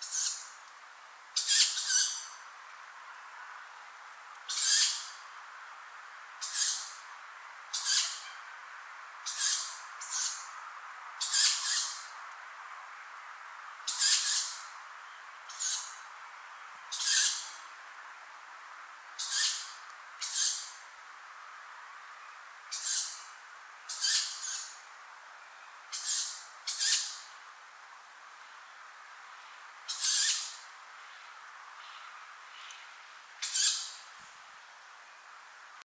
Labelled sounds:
Tawny Owl (Strix aluco)